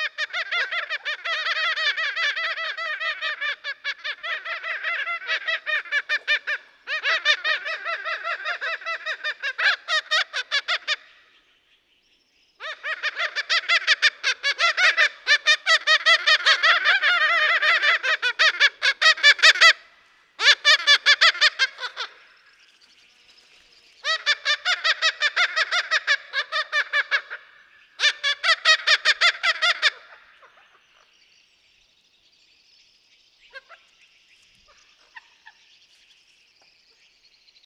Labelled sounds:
Maroon-fronted Parrot (Rhynchopsitta terrisi)
- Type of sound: call